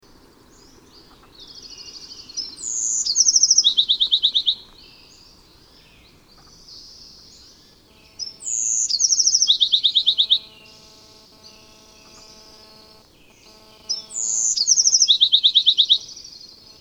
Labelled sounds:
Bewick's Wren (Thryomanes bewickii)
- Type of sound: song
- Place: Driver's Flat Road, Placer County, California, United States
- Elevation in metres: 500
- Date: 2014-04-30 05:41
- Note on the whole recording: different individual from the one on the subsequent (06:04) recording